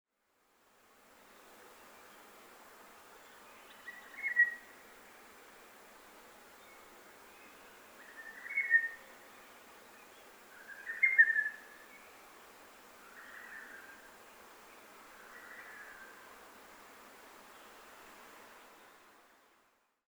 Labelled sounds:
Lesser Cuckoo (Cuculus poliocephalus)
- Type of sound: nocturnal song
- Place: Tianlin Community, Shanghai, China
- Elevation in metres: 10
- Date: 2022-05-24 02:30